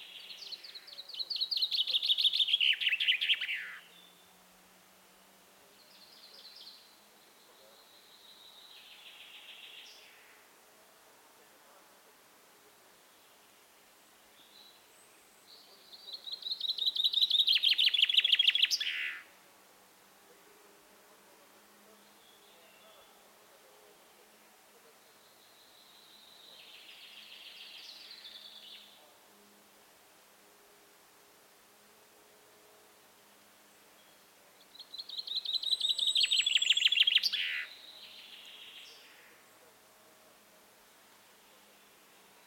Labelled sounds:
Common Chaffinch (Fringilla coelebs)
- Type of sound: song